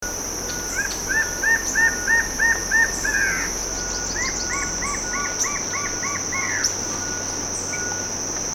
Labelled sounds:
Upland Antshrike (Thamnophilus aroyae)
- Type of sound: duet, song
- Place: Miguelito Pipeline Rd., Cochabamba dept., Bolivia
- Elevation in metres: 1700
- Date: 2019-03-15 15:12